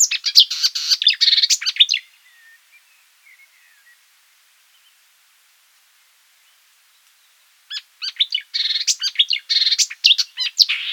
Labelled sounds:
Marsh Warbler (Acrocephalus palustris)
- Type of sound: song